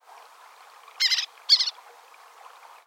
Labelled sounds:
Little Tern (Sternula albifrons)
- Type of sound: call
- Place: Arrondissement de Narbonne (near Gruissan), Aude, Occitanie, France
- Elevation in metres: 0
- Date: 2021-08-01 21:00